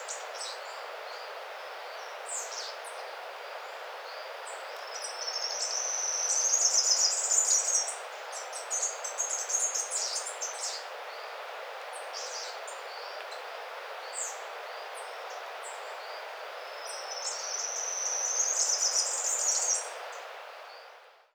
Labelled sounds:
Three-striped Warbler (Basileuterus tristriatus)